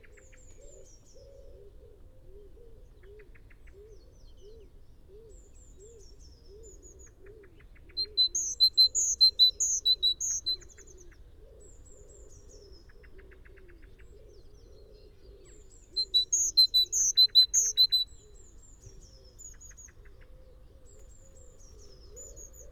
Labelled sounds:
Great Tit (Parus major)
- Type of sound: call